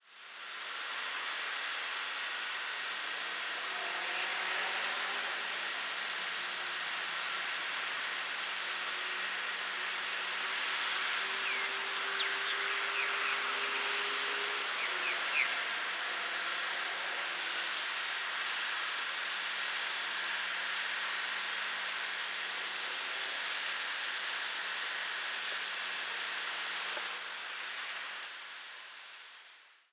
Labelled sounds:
Scarlet-backed Flowerpecker (Dicaeum cruentatum)
- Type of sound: call
- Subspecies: cruentatum
- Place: Bangkok, Krung Thep Maha Nakhon, Thailand
- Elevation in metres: 10
- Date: 2018-05-29 14:10